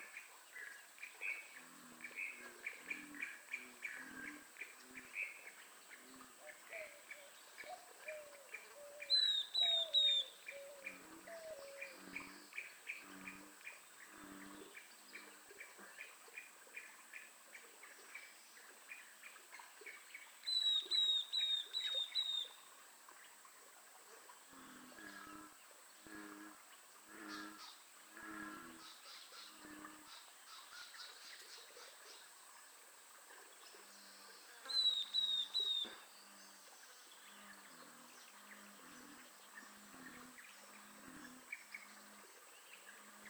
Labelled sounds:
Northern Beardless Tyrannulet (Camptostoma imberbe)
- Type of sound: call